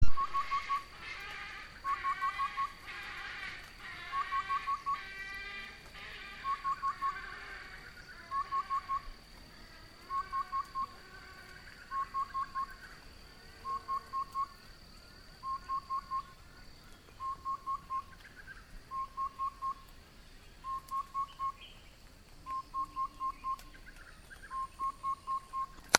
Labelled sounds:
White-spotted Flufftail (Sarothrura pulchra)
- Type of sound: song
- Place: Buyangu (Kakamega) Forest, Kenya
- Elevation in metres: 400
- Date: 2007-08-05 08:30
- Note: Species responds to whistled immitation